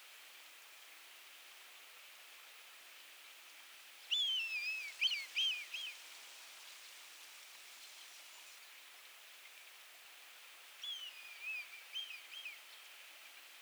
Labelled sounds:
Red Kite (Milvus milvus)
- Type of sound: flight call
- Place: Argaty Red Kites (near Argaty), Stirling, Scotland, United Kingdom
- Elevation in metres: 110
- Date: 2022-11-03 13:27